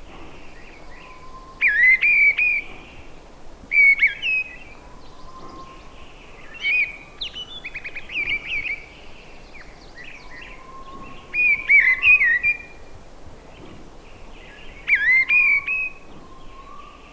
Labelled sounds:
Grey-winged Blackbird (Turdus boulboul)
- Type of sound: song